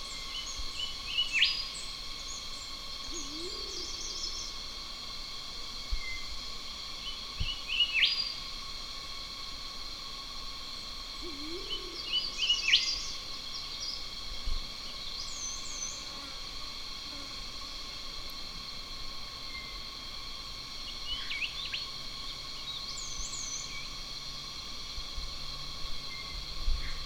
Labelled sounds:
Yellow-throated Whistler (Pachycephala macrorhyncha)
- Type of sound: song